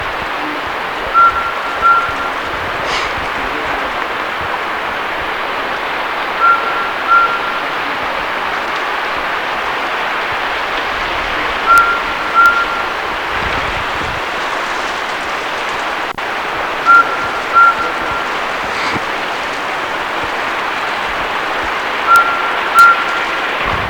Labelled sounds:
Mountain Scops Owl (Otus spilocephalus)
- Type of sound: song
- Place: Kathmandu, Shivapuri Reserve, Nepal
- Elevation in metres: 1650
- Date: 1999-03-08 18:00